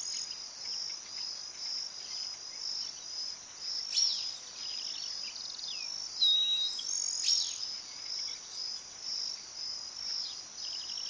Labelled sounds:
Grassland Sparrow (Ammodramus humeralis)
- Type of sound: song